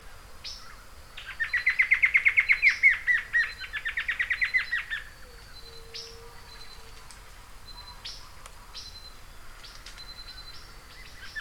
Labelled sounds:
Large-billed Antwren (Herpsilochmus longirostris)
- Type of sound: song
- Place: Pantanal, Pixaim area, Mato Grosso, Brazil
- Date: 2005-07-30 08:30
- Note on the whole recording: ID certainty 100%. (Archiv. tape 378 side A track 20 seq. A)